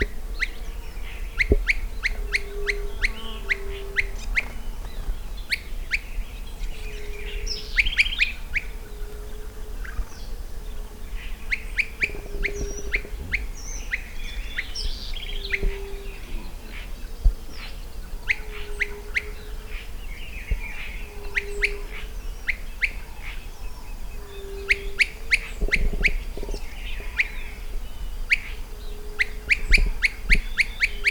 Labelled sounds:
Brown-crested Flycatcher (Myiarchus tyrannulus)
- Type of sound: song
- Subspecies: bahiae
- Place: Jequié, Bahia, Brazil
- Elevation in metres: 220
- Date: 2020-02-04 06:30